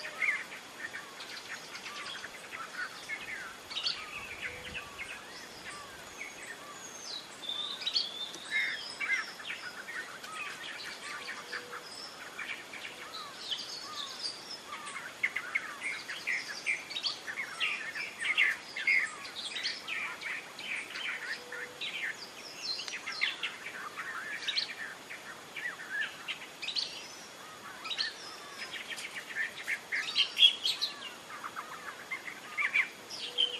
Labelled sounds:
Long-tailed Mockingbird (Mimus longicaudatus)